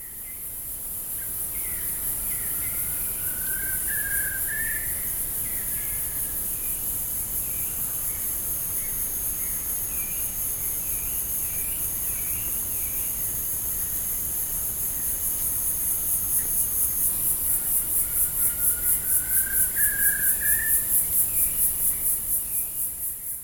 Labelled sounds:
Red-tailed Bristlebill (Bleda syndactylus)
- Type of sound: song
- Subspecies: woosnami
- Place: Mabira Forest Reserve (The Rain Forest Lodge), Buikwe district, Uganda
- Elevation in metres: 1300
- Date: 2013-06-15 18:00